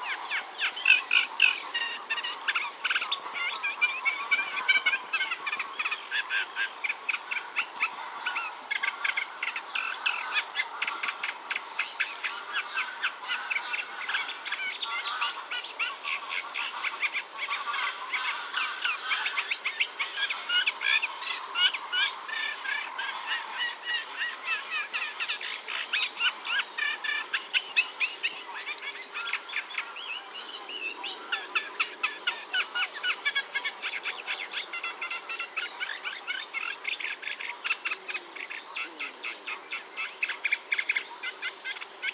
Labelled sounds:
Eurasian Reed Warbler (Acrocephalus scirpaceus)
- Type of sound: song